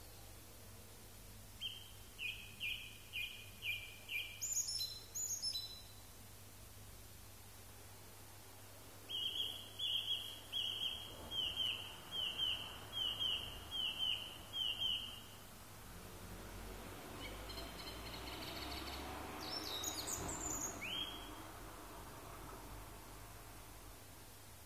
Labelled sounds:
Song Thrush (Turdus philomelos)
- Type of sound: song